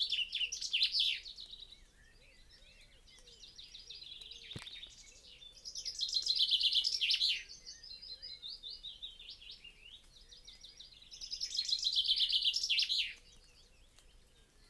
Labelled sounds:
Common Chaffinch (Fringilla coelebs)
- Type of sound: song